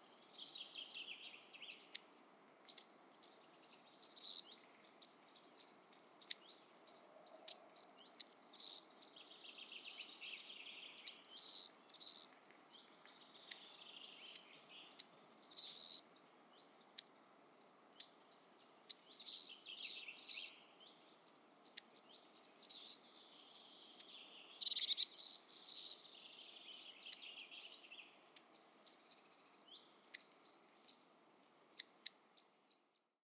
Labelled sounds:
Hawfinch (Coccothraustes coccothraustes)
- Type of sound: song